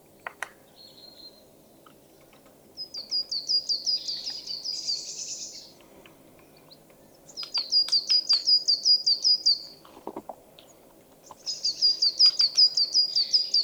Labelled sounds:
Coal Tit (Periparus ater)
- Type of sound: song